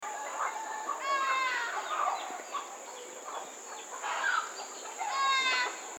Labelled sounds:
Red-throated Caracara (Ibycter americanus)
- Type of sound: call
- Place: Along hellish road between Bellavista and Plataforma, San Martin, Peru
- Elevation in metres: 900
- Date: 2013-09-20 13:58
- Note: For the record! High-pass < 300Hz, volume up